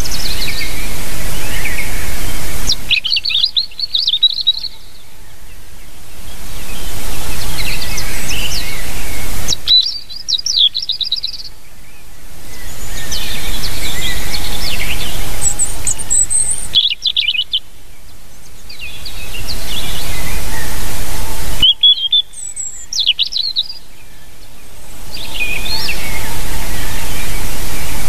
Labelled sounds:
European Robin (Erithacus rubecula)
- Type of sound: song